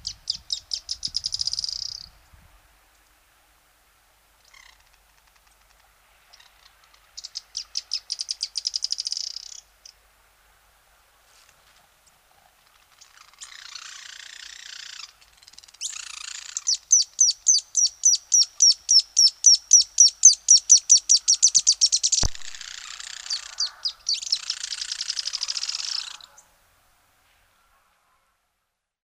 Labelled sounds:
Straight-billed Reedhaunter (Limnoctites rectirostris)
- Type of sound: song